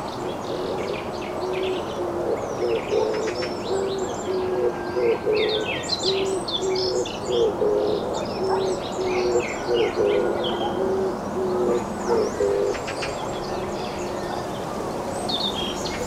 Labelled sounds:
Oriental Turtle Dove (Streptopelia orientalis)
- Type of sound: song